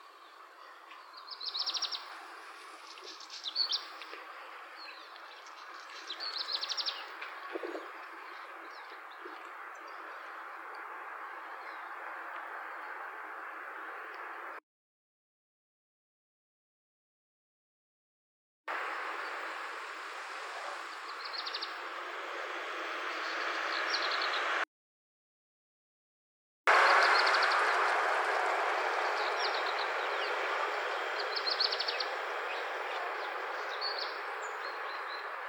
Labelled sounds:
Black Redstart (Phoenicurus ochruros)